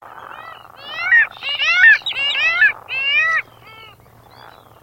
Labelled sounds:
Parasitic Jaeger (Stercorarius parasiticus)
- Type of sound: call
- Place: Kustavi, Southwest Finland, Finland
- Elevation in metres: 0
- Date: 2012-07-08 07:00